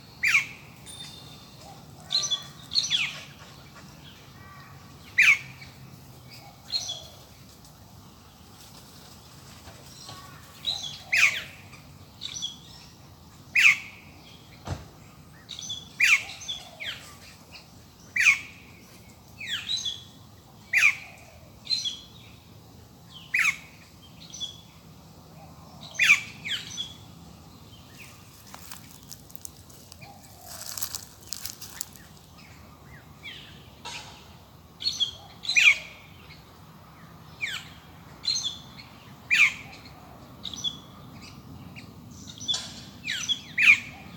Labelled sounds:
Australasian Figbird (Sphecotheres vieilloti)
- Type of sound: song
- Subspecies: vieilloti
- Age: adult
- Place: Aspley, Brisbane City, Queensland, Australia
- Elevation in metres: 30
- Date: 2020-08-05 12:34
- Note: a few birds vocalising while feeding in fig trees